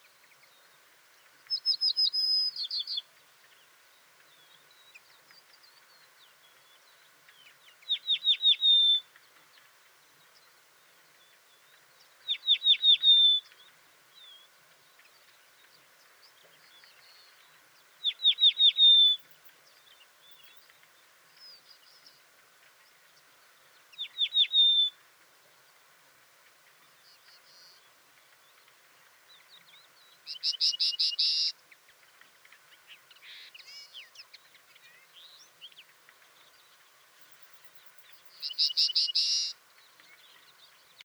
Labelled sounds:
Cretzschmar's Bunting (Emberiza caesia)
- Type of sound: song